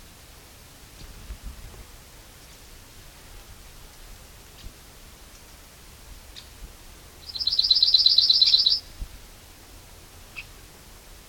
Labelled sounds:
Cirl Bunting (Emberiza cirlus)
- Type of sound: song